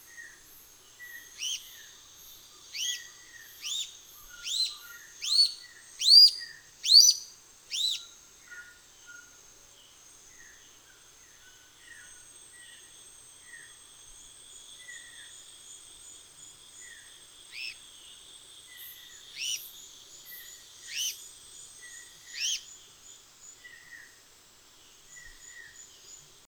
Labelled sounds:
Orange-eyed Flatbill (Tolmomyias traylori)
- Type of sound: song